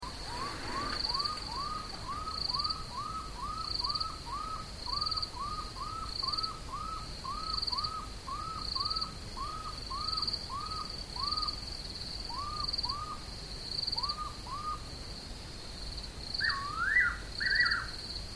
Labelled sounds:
Fiery-necked Nightjar (Caprimulgus pectoralis)
- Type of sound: call
- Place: Port Alfred, Western District, Eastern Cape, South Africa
- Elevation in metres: 240
- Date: 2016-02-28 03:00